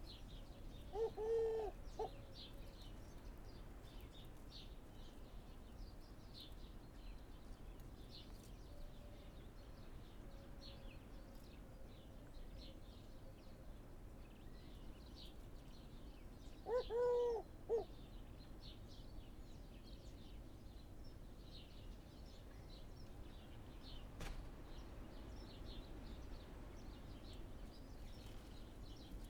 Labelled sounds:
Eurasian Collared Dove (Streptopelia decaocto)